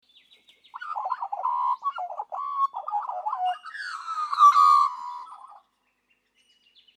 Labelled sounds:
Australian Magpie (Gymnorhina tibicen)
- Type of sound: call, song
- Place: Mountain Lagoon, Hawkesbury City Council, New South Wales, Australia
- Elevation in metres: 550
- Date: 2020-09-16 09:30